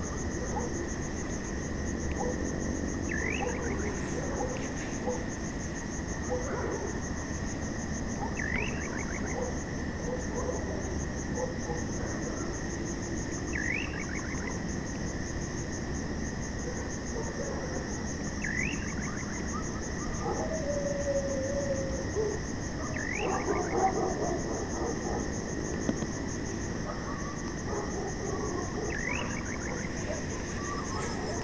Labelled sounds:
Little Nightjar (Setopagis parvula)
- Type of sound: song